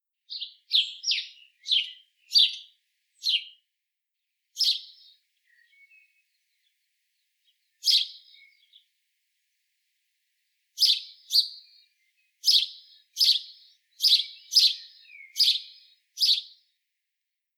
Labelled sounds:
House Sparrow (Passer domesticus)
- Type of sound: call, song
- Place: Alzey, Rheinland-Pfalz, Germany
- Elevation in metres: 180
- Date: 2017-06-04 10:53